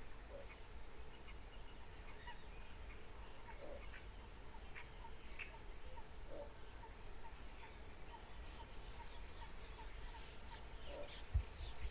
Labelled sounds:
Little Bittern (Ixobrychus minutus)
- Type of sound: song